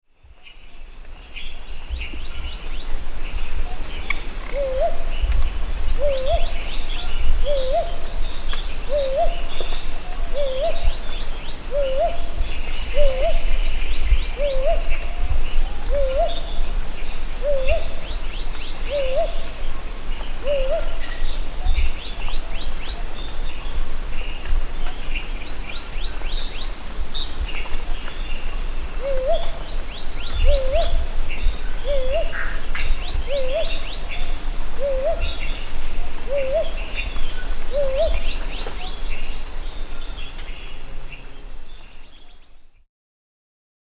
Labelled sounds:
Brown Hawk-Owl (Ninox scutulata)
- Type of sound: song
- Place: SAFE project, Sabah, Borneo, Malaysia
- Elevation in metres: 400